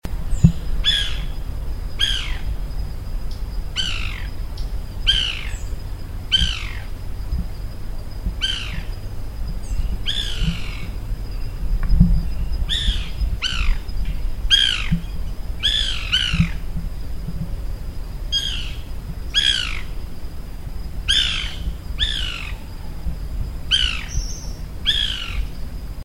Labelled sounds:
White Woodpecker (Melanerpes candidus)
- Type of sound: call
- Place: Garça, São Paulo, Brazil
- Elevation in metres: 650
- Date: 2010-10-30 10:00